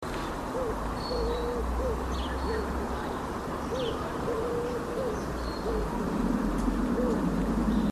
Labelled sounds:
Common Wood Pigeon (Columba palumbus)
- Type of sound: call
- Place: Área urbana de Santo Tirso, Porto, Portugal
- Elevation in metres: 70
- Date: 2019-02-12 10:12